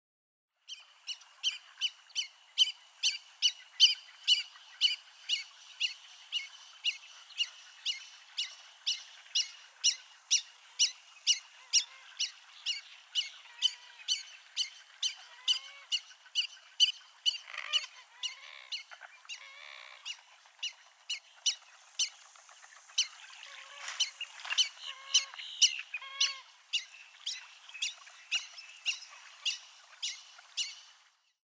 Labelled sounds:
Black-bellied Whistling Duck (Dendrocygna autumnalis)
- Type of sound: flight call
- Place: Viera Wetlands, Florida, United States
- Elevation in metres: 10
- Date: 2013-10-06 08:59
- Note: flying over marsh